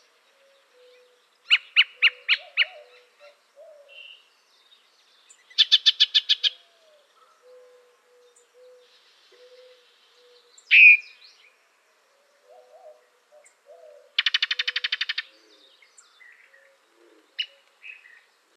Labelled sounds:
Yellow-breasted Chat (Icteria virens)
- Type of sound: song